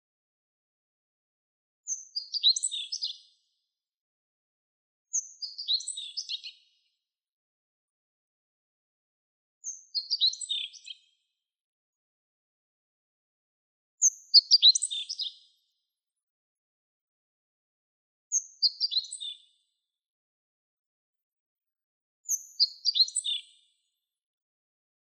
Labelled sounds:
Meadow Bunting (Emberiza cioides)
- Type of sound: song
- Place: Taishitun, Beijing, Beijing Shi, China
- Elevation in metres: 170
- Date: 2019-02-23 09:30